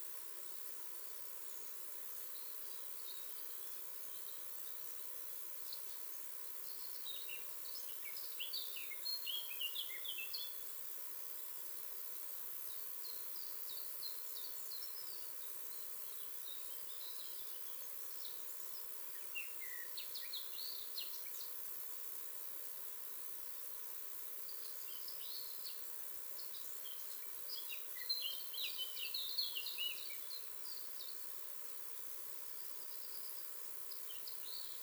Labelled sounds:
Eurasian Blackcap (Sylvia atricapilla)
- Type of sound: song